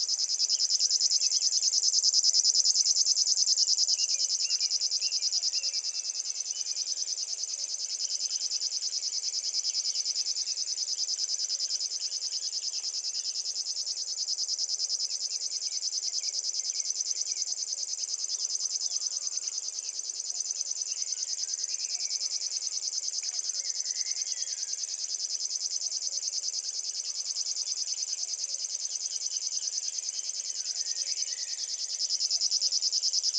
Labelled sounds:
River Warbler (Locustella fluviatilis)